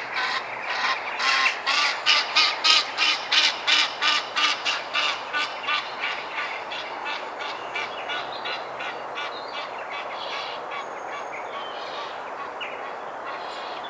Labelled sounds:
Egyptian Goose (Alopochen aegyptiaca)